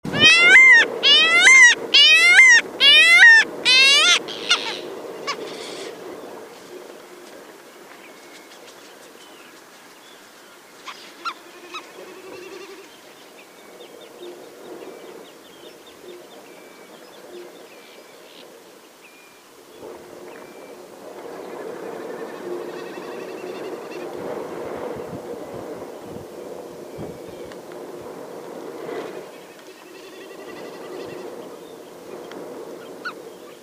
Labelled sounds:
Parasitic Jaeger (Stercorarius parasiticus)
- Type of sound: song
- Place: Hafnir, Iceland
- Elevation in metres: 10
- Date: 2010-06-11 13:00
- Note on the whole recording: at breeding grounds